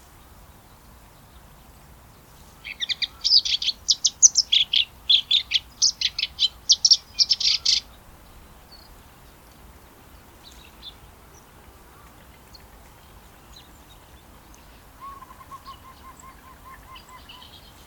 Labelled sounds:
Black-browed Reed Warbler (Acrocephalus bistrigiceps)
- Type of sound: song